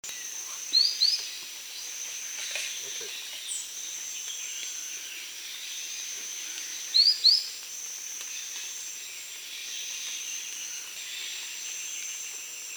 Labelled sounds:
White-lored Tyrannulet (Ornithion inerme)
- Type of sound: call, song
- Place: Guajará-Mirim, RO. Rio Pakaás Novos, Brazil
- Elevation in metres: 120
- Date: 2003-03-29 08:03
- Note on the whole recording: secondary growth on terra firme